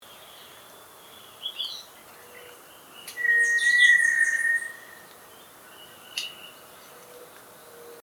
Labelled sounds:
Little Tinamou (Crypturellus soui)
- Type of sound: song
- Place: Colibri Trail, Rio Ayampe Reserve, Manabí Province, Ecuador
- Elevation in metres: 30
- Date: 2022-02-24 10:00
- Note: About 50m away in tropical forest